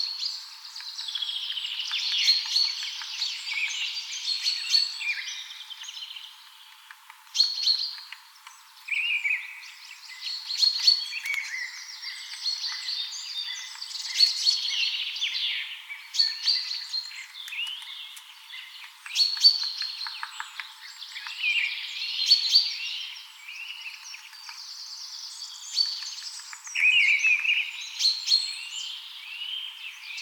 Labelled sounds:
Mistle Thrush (Turdus viscivorus)
- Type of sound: song